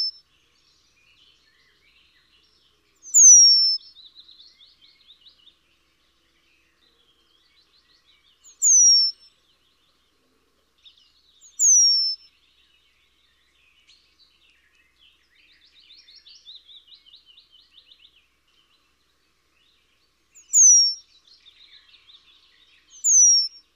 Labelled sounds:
Eurasian Penduline Tit (Remiz pendulinus)
- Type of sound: call